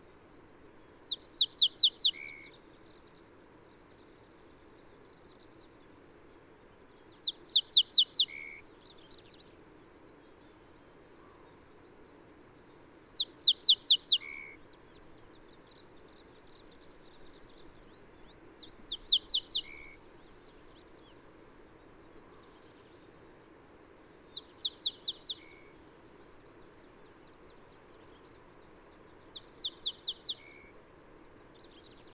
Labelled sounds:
Ortolan Bunting (Emberiza hortulana)
- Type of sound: song